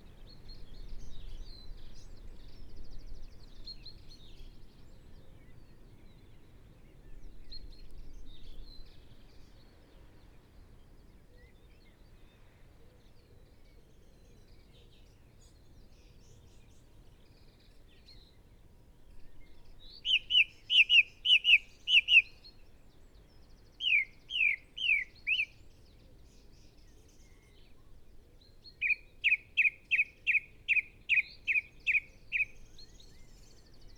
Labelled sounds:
Song Thrush (Turdus philomelos)
- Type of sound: song